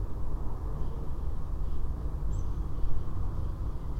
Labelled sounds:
Spotted Flycatcher (Muscicapa striata)
- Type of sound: nocturnal flight call
- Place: Rosslare Harbour, Wexford, County Wexford, Ireland
- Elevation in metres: 20
- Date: 2022-09-16 21:00